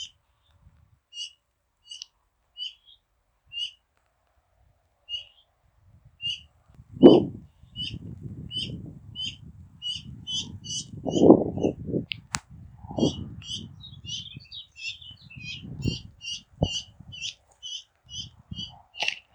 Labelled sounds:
Eurasian Magpie (Pica pica)
- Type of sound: call